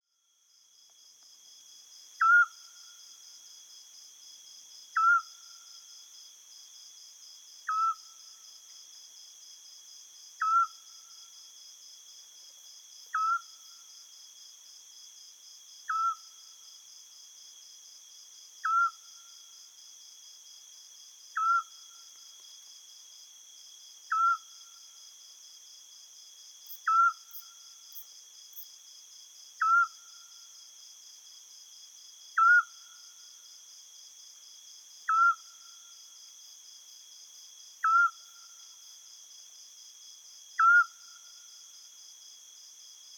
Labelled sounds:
Eurasian Scops Owl (Otus scops)
- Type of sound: song
- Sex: male
- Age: adult
- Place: Valle del Guadiato (near Villaviciosa de Córdoba), Córdoba, Andalucía, Spain
- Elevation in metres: 320
- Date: 2022-09-07
- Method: in the hand
- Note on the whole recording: Grabado en un pastizal con árboles variados dispersos y un pequeño embalse